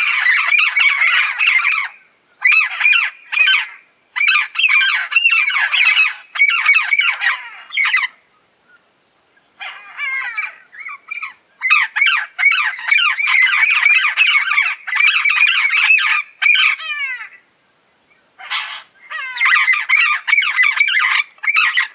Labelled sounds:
Yellow-faced Parrot (Alipiopsitta xanthops)
- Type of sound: song